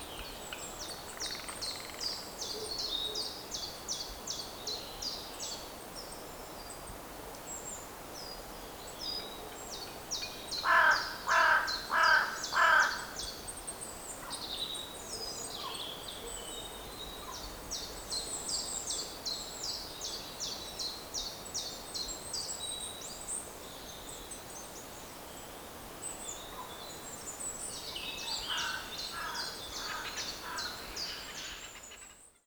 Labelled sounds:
Carrion Crow (Corvus corone)
- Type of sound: call